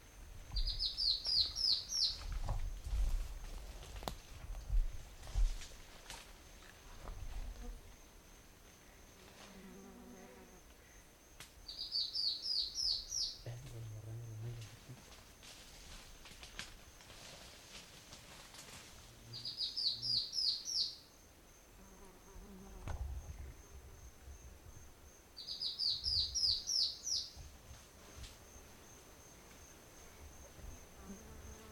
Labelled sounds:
Black-throated Antbird (Myrmophylax atrothorax)